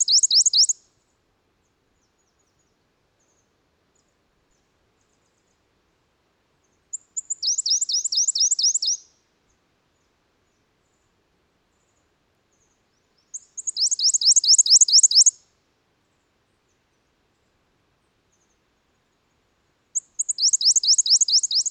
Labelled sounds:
Western Crowned Warbler (Phylloscopus occipitalis)
- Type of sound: song